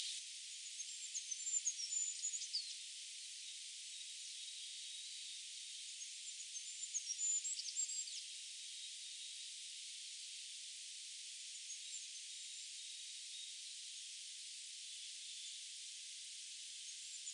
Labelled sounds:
Goldcrest (Regulus regulus)
- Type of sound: song
- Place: Siebentischwald, Augsburg, Bavarian Swabia, Bavaria(katta 1), Germany
- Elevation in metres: 500
- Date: 2016-02-09 11:00